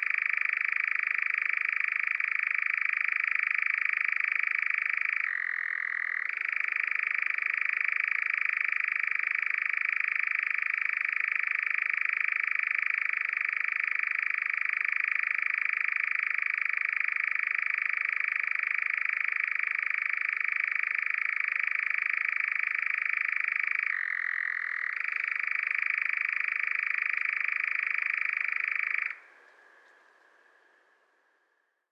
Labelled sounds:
European Nightjar (Caprimulgus europaeus)
- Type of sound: song